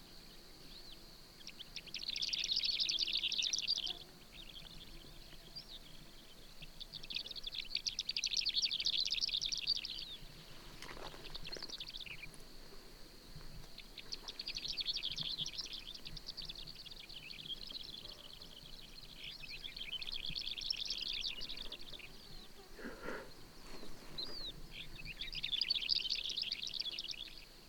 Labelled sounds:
Mediterranean Short-toed Lark (Alaudala rufescens)